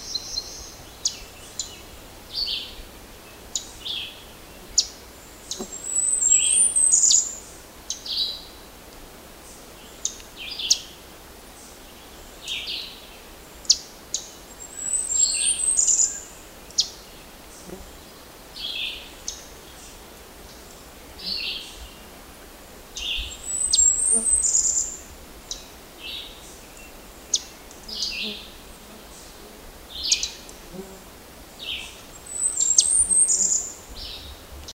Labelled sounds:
Red-eyed Vireo (Vireo olivaceus)
- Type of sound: song